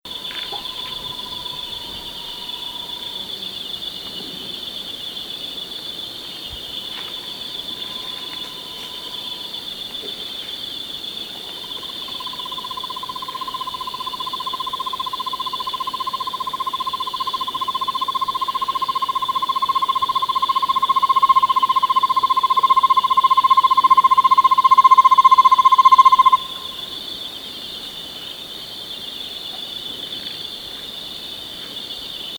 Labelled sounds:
Buff-fronted Owl (Aegolius harrisii)
- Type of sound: song
- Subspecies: dabbenei
- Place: Cordillera, Departamento de Santa Cruz, Bolivia
- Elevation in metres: 1100
- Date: 2017-10-22 21:00
- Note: bird perched close by